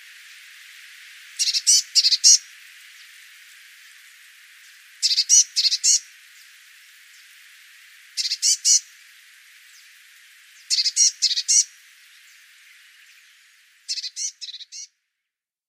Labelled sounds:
Eurasian Blue Tit (Cyanistes caeruleus)
- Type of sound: call
- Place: Samora Correia, Benavente, Santarém, Portugal
- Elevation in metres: 20
- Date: 2016-04-17 14:00